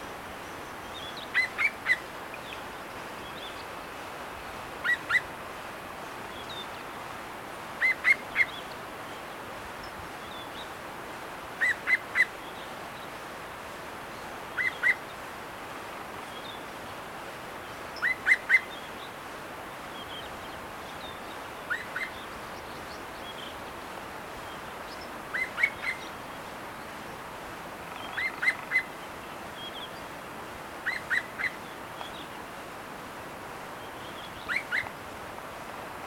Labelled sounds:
Blackish Tapaculo (Scytalopus latrans)
- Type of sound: call